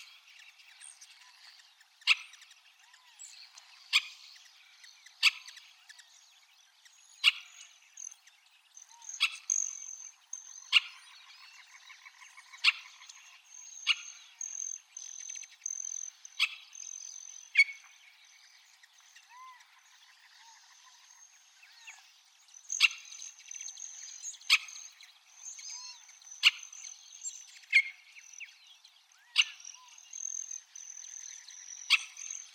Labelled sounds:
Bullock's Oriole (Icterus bullockii)
- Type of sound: call